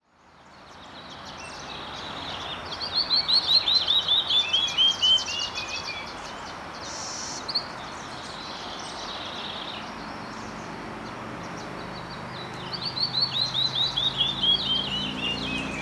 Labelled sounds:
Canyon Wren (Catherpes mexicanus)
- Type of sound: song
- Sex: male
- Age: adult
- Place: Old St Vrain Rd, Boulder Cty, CO, United States
- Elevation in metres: 1700
- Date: 2020-05-17 10:14
- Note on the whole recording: Natural vocalization on cliff with riparian habitat and river near